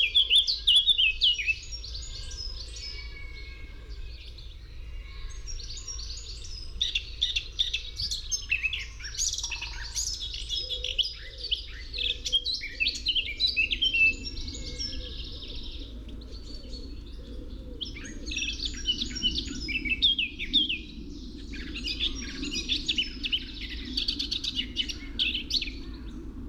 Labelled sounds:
Eurasian Blackcap (Sylvia atricapilla)
- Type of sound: song